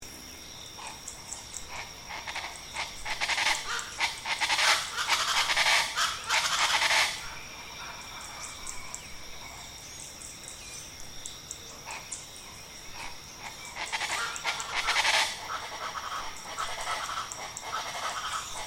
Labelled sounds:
Colombian Chachalaca (Ortalis columbiana)
- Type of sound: song
- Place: Guaduas, Cundinamarca, Colombia
- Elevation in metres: 1400
- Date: 2017-02-12 08:00
- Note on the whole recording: A small familiar flock about 6 individuals seen and heard on forest edge of premontane forest. Recording distance was 15 meters